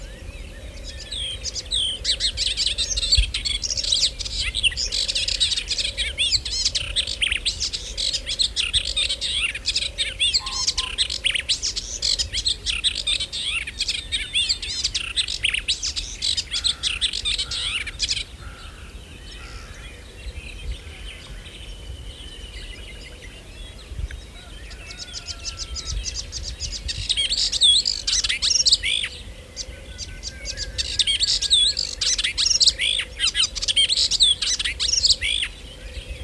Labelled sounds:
Melodious Warbler (Hippolais polyglotta)
- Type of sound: song
- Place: Località Poderone, Magliano in Toscana, Grosseto, Italy
- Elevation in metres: 130
- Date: 2007-05-25 05:45
- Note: It sings perched on a telephone wire